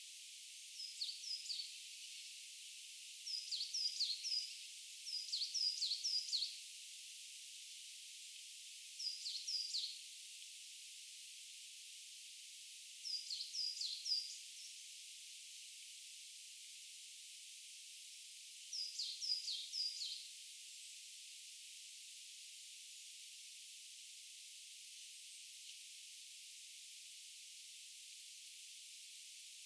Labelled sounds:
Coal Tit (Periparus ater)
- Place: Siebentischwald, Augsburg, Bavarian Swabia, Bavaria, Germany
- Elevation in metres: 500
- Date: 2015-09-12 11:30